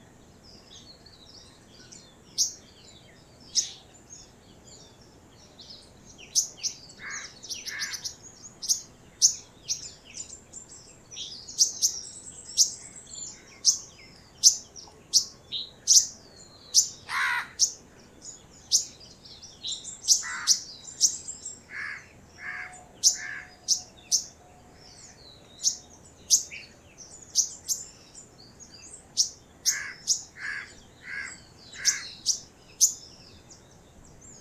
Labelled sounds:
Purple Sunbird (Cinnyris asiaticus)
- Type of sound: call